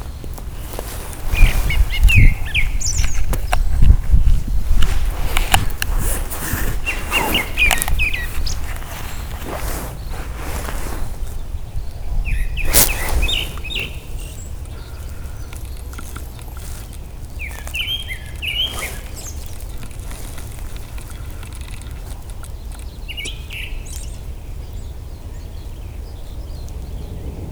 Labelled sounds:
Grey-backed Thrush (Turdus hortulorum)
- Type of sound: song